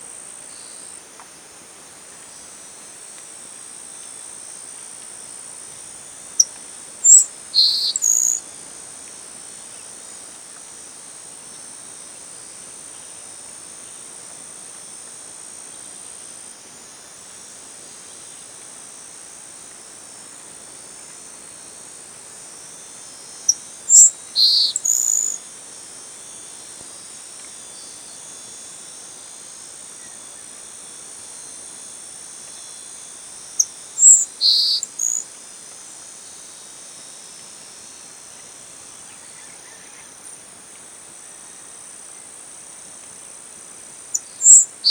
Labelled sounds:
Grassland Sparrow (Ammodramus humeralis)
- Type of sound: song